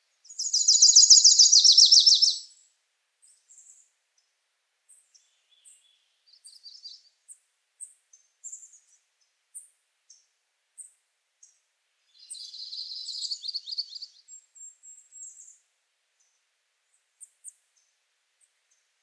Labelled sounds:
Nashville Warbler (Leiothlypis ruficapilla)
- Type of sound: song
- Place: Carlson Canyon, Kittitas County, Washington, United States
- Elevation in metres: 750
- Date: 2016-04-29 08:30
- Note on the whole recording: Recorded on a brushy grassy hillside with many evergreen trees